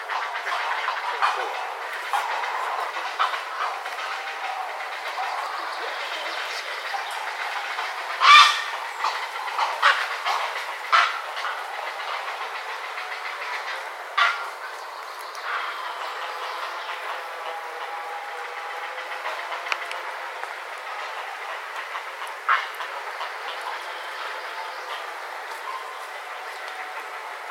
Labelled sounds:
Grey Heron (Ardea cinerea)
- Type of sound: begging call, call, flight call
- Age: juvenile
- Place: Saunja, Lääne-Nigula Parish, Lääne maakond, Estonia
- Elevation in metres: 20
- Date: 2016-06-24 14:18